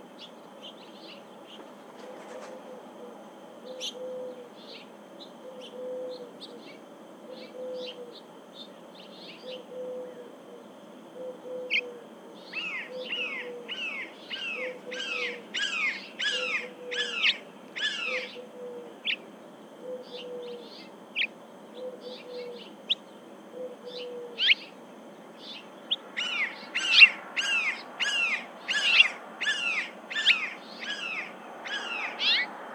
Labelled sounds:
House Finch (Haemorhous mexicanus)
- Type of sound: call